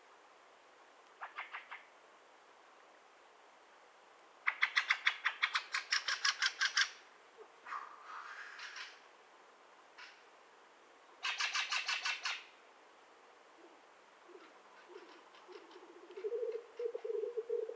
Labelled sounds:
Black Grouse (Lyrurus tetrix)